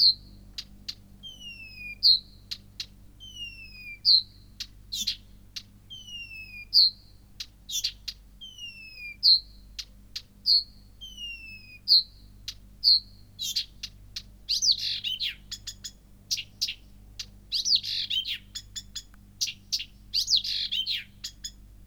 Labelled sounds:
Blyth's Reed Warbler (Acrocephalus dumetorum)